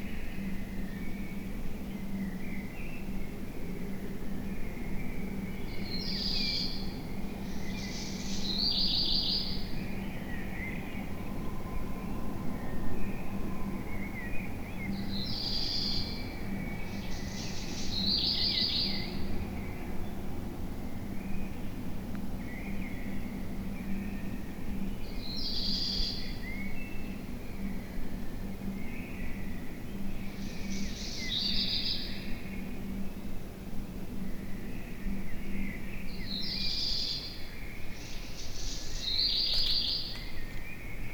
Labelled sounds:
Black Redstart (Phoenicurus ochruros)
- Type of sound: song